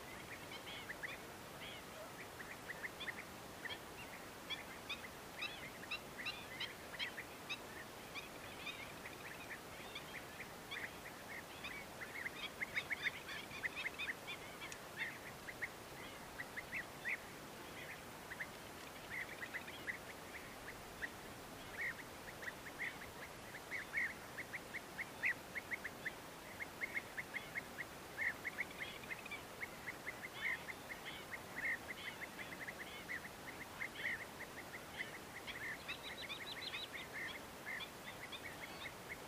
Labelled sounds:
European Bee-eater (Merops apiaster)